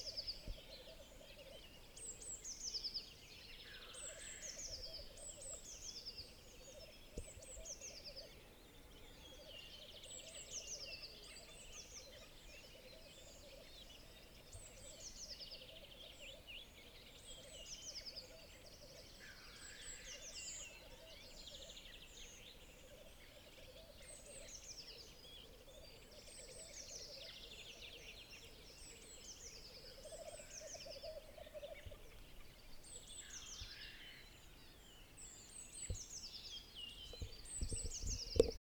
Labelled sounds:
Black Grouse (Lyrurus tetrix)
- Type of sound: song